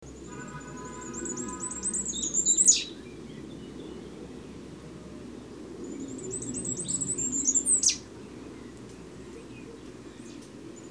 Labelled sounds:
Goldcrest (Regulus regulus)
- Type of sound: song
- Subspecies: teneriffae
- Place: Anaga (near Santa Cruz de Tenerife), Santa Cruz de Tenerife, Canary Islands, Spain
- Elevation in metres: 650
- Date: 2003-03-19 19:00